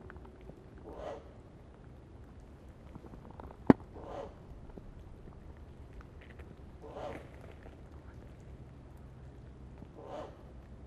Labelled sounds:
Ural Owl (Strix uralensis)
- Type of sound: song